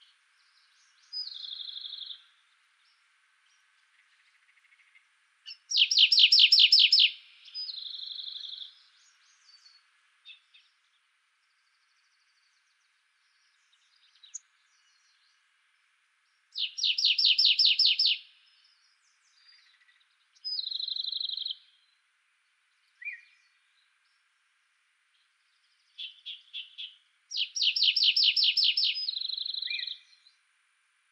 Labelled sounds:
Canyon Towhee (Melozone fusca)
- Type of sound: song